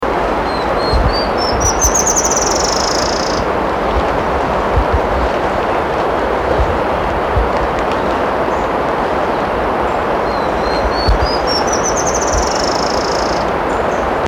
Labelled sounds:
Yellow-rumped Antwren (Euchrepomis sharpei)
- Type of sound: song
- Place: San Pedro, Manu Road, Cusco, Peru
- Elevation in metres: 1410
- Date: 2005-07-28 16:49